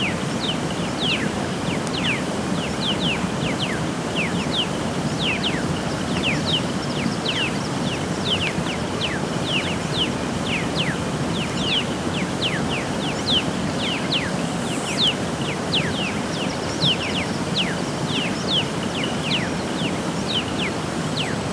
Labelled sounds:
Black-chested Mountain Tanager (Cnemathraupis eximia)
- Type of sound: dawn song